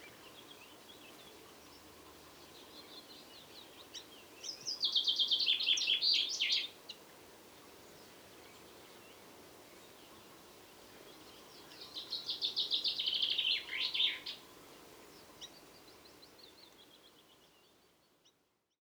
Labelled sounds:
Common Chiffchaff (Phylloscopus collybita)
- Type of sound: song